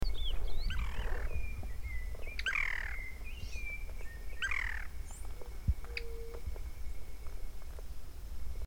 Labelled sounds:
Green-barred Woodpecker (Colaptes melanochloros)
- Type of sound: song
- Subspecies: melanochloros
- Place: Forestal Belga (Cruce Caballero), San Pedro, Misiones, Argentina
- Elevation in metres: 420
- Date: 2019-10-14 09:00
- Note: BLL525-16 "AVES ARGENTINAS/AOP Inventario Fauna"